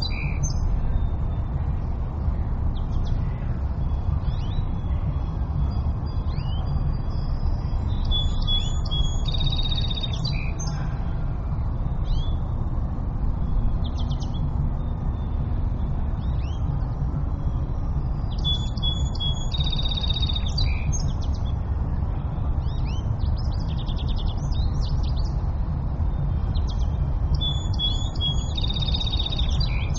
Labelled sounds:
Song Sparrow (Melospiza melodia)
- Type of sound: song